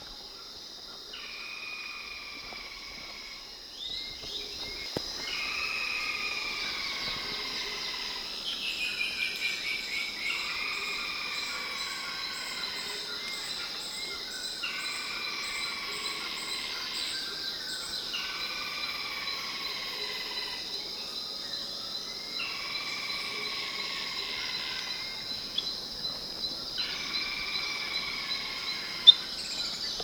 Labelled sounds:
Olive-backed Foliage-gleaner (Automolus infuscatus)
- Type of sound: call, song
- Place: Ixiamas (near Alto Madidi), Iturralde, Departamento de La Paz, Bolivia
- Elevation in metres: 280
- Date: 2021-10-28 06:25
- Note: in tall terra firme forest near a small stream with some bamboo undergrowth. I think it is the Chestnut-crowned Foliage-gleaner (Automolus rufipileatus). However these calls / songs are longer than normal. Please confirm